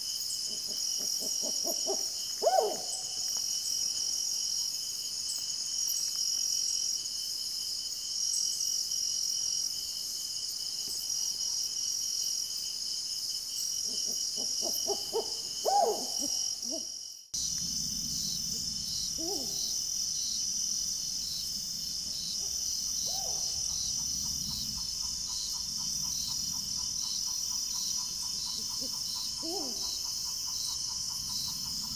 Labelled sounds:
Black-banded Owl (Strix huhula)
- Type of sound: duet